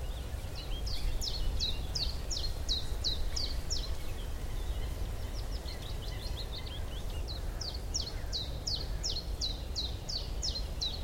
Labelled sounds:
Common Chiffchaff (Phylloscopus collybita)
- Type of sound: song